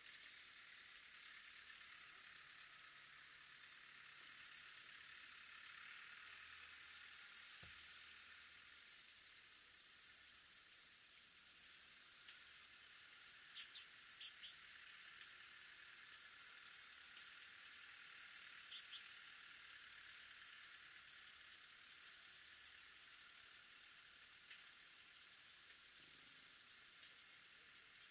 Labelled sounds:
Great Tit (Parus major)